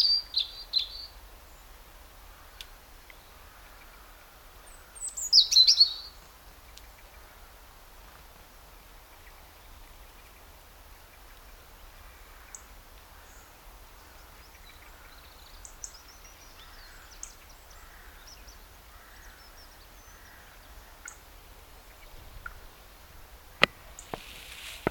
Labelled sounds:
European Robin (Erithacus rubecula)
- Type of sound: song